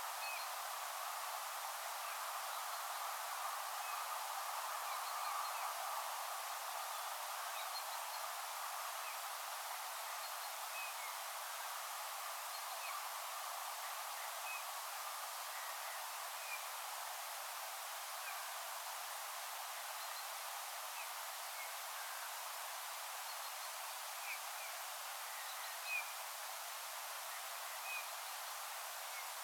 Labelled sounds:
Eurasian Bullfinch (Pyrrhula pyrrhula)
- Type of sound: call